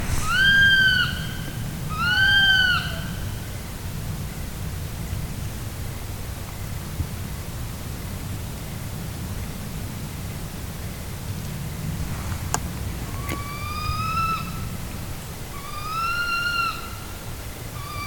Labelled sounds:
Northern Saw-whet Owl (Aegolius acadicus)
- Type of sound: alarm call
- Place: San Olene Canyon, San Gabriel Mountains, Los Angeles County, California, United States
- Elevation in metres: 850
- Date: 2018-01-04 19:08
- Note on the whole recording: Whines heard in response to playback. Recorded on a heavily forested north-facing slope. Equipment: Sony PCM-M10 recorder and a Sennheiser ME67 microphone. Edits: trimmed and normalized to -3 dB